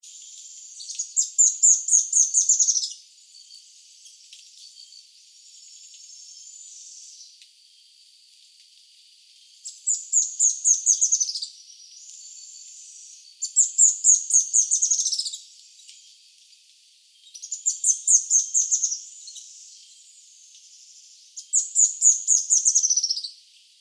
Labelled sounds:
Red-faced Spinetail (Cranioleuca erythrops)
- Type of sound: song
- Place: Mindo, Pichincha, Ecuador
- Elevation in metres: 1200
- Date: 2015-04-11 06:00